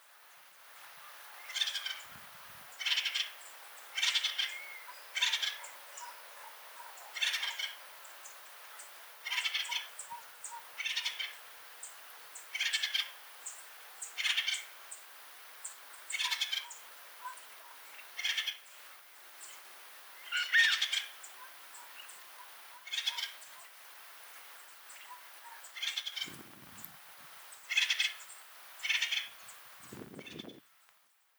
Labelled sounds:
Acorn Woodpecker (Melanerpes formicivorus)
- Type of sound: call
- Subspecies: lineatus
- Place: Volcan de Agua (North flank), Antigua, Guatemala
- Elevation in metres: 1800
- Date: 2017-11-04 09:00